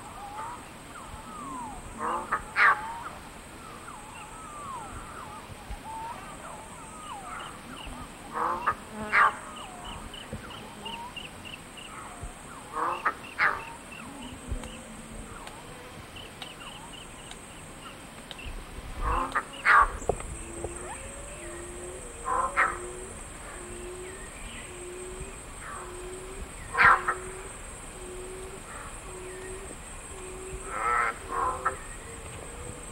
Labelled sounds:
Yellow-faced Myna (Mino dumontii)
- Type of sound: song